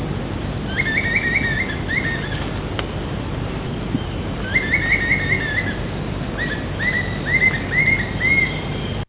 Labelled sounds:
Bright-rumped Attila (Attila spadiceus)
- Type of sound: song
- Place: Cocha Cashu Biological Station, Manu National Park, Peru
- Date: 2001-08-17
- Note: Recording (but not sound of interest) edited. two songs, first same as one that preceded it and which was used for playback; 3 secs noise cut inbetween first two songs. Habitat: Evergreen lowland forest, Flood plain forest. Ref: CC3A12